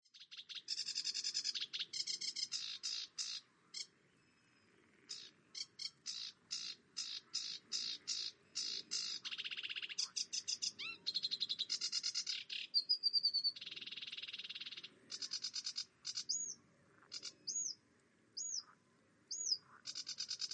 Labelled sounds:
Sedge Warbler (Acrocephalus schoenobaenus)
- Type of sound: song
- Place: Partnership J.P. Baelde and B.C.M. Baelde-Hessels (near Werkendam), Werkendam, Noord-Brabant, Netherlands
- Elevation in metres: 0
- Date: 2019-05-31 23:00